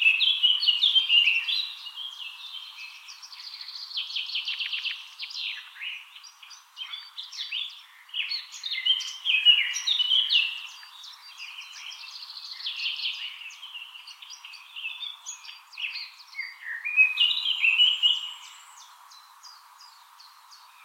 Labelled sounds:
Eurasian Blackcap (Sylvia atricapilla)
- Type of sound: song